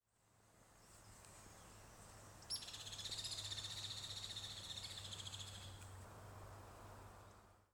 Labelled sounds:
Hairy Woodpecker (Leuconotopicus villosus)
- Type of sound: alarm call
- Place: Waterloo, Jackson County, Michigan, United States
- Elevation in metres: 300
- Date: 2023-05-18 09:00